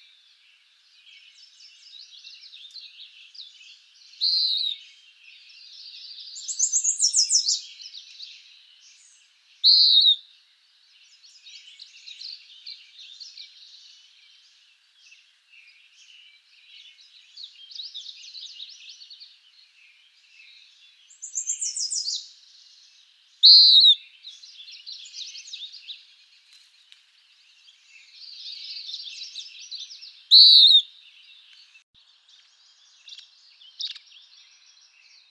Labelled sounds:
Western Wood Pewee (Contopus sordidulus)